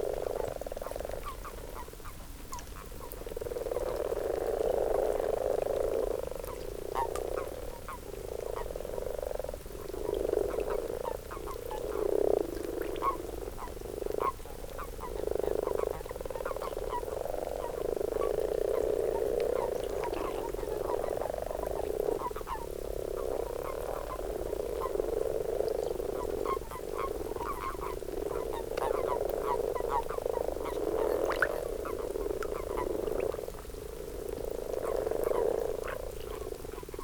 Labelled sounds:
Common Frog (Rana temporaria)
- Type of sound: advertisement call